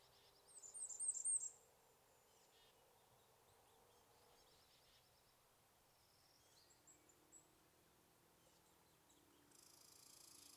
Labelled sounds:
Blackburnian Warbler (Setophaga fusca)
- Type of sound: song
- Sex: male
- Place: Stonington, Hancock County, Maine, United States
- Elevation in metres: 10
- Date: 2020-06-03 06:30